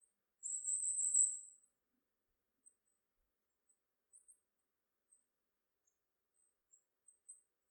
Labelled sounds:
Goldcrest (Regulus regulus)
- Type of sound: call
- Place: Arrondissement de Saint-Étienne (near Marlhes), Loire, Auvergne-Rhône-Alpes, France
- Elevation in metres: 950
- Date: 2022-09-13 18:30
- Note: H1n recorder. Noise reduction on Audacity